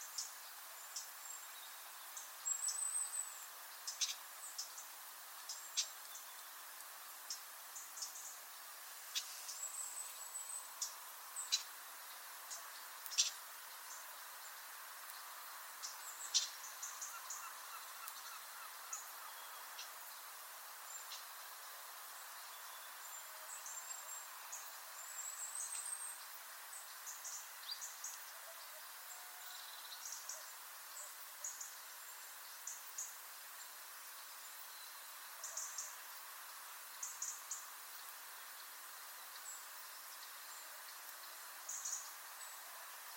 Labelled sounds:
Eurasian Reed Warbler (Acrocephalus scirpaceus)
- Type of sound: call